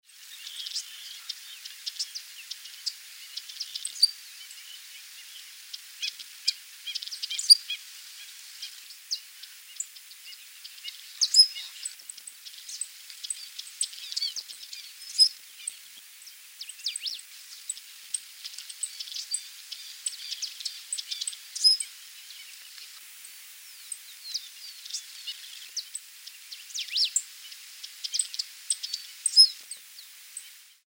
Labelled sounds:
Dinelli's Doradito (Pseudocolopteryx dinelliana)
- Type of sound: song
- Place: Laguna de Mar Chiquita, Cordoba, Argentina